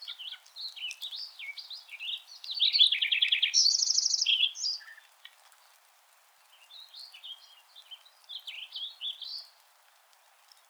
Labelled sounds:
Lincoln's Sparrow (Melospiza lincolnii)
- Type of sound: song